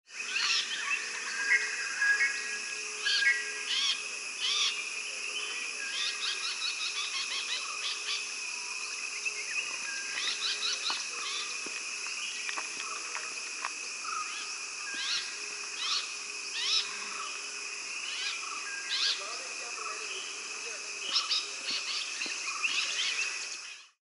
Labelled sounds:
Blue-winged Parakeet (Psittacula columboides)